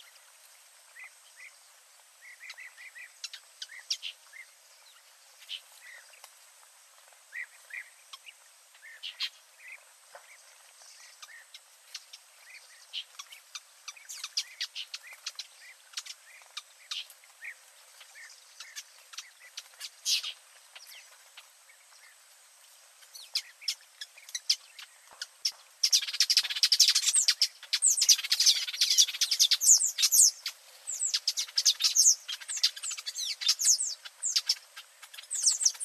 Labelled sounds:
Black-headed Weaver (Ploceus melanocephalus)